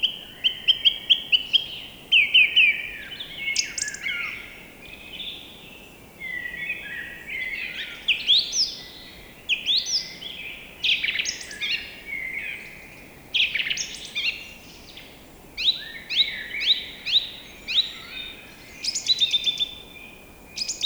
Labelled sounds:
Song Thrush (Turdus philomelos)
- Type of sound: song